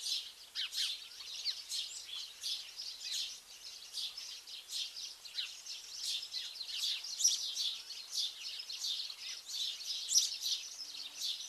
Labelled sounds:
House Sparrow (Passer domesticus)